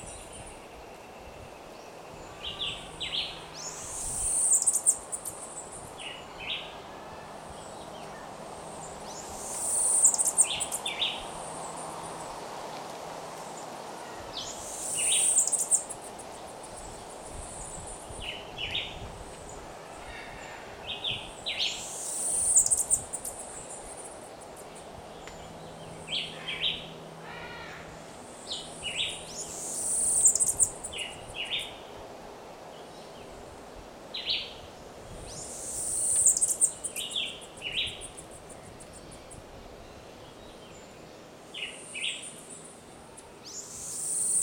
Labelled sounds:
Bananaquit (Coereba flaveola)
- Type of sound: song